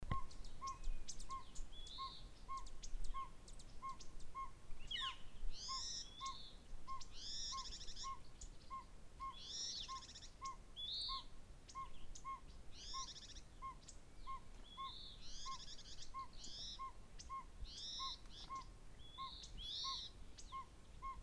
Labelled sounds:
Mountain Pygmy Owl (Glaucidium gnoma)
- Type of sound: call
- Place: Ida Canyon, Huachuca Mountains, AZ, United States
- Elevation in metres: 1900
- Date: 2016-08-10 11:00
- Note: This diurnal owl responded to me whistling an imitation of its species; no playback of audio recordings was employed